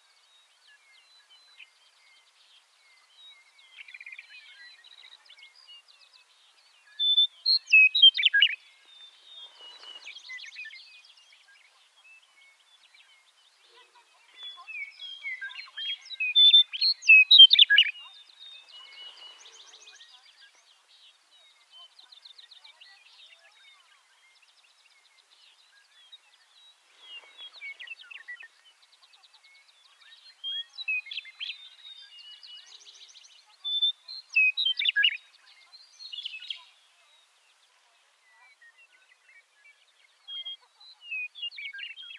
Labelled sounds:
Western Meadowlark (Sturnella neglecta)
- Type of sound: song